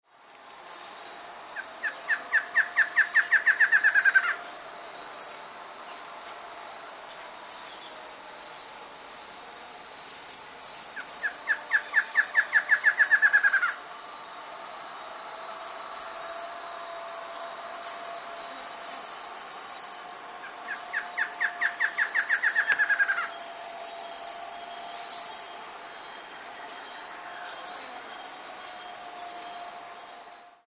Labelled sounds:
Bar-crested Antshrike (Thamnophilus multistriatus)
- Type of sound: song
- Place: Reserva Natural Cauquitá, Colombia
- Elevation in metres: 1100
- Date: 2019-02-16 12:30